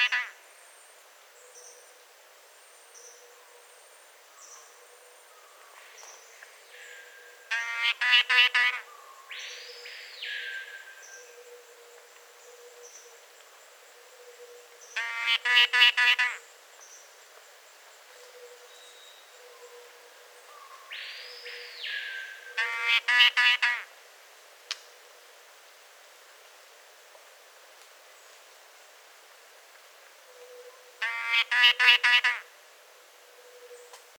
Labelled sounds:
Saffron-crested Tyrant-Manakin (Neopelma chrysocephalum)
- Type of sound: song